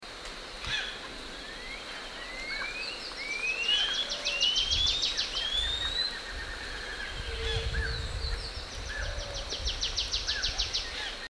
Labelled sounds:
Grey Antwren (Myrmotherula menetriesii)
- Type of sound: song
- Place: Florida, Departamento de Santa Cruz, Bolivia
- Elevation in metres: 1100
- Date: 2019-09-27 08:26